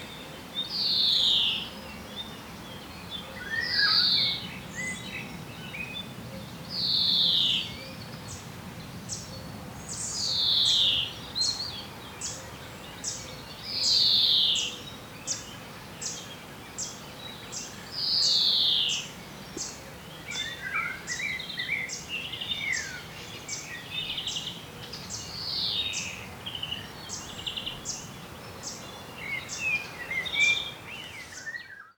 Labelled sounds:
European Greenfinch (Chloris chloris)
- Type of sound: song